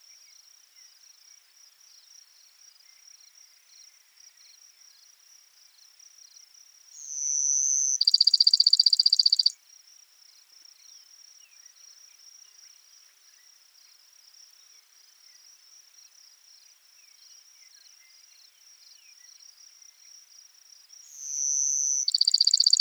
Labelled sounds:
Brewer's Sparrow (Spizella breweri)
- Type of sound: song